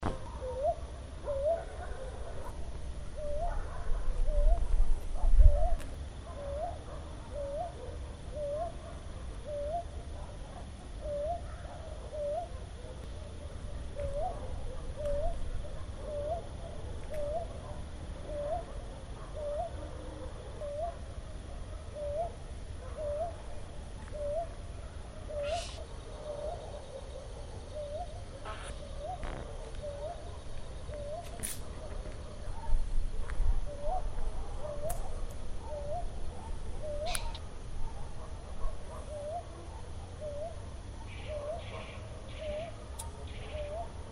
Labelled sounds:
Brown Hawk-Owl (Ninox scutulata)
- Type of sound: call
- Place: Dehradun, Dehradun, Uttarakhand, India
- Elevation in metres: 600
- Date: 2014-04-09 22:30